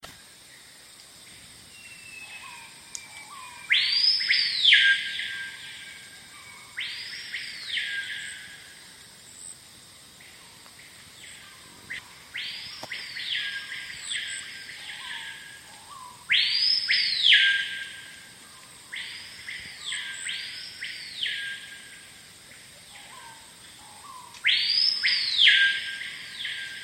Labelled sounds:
Screaming Piha (Lipaugus vociferans)
- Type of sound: song
- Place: inselberg Mamilihpan, Maripasoula, French Guiana
- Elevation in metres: 320
- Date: 2018-10-07 15:30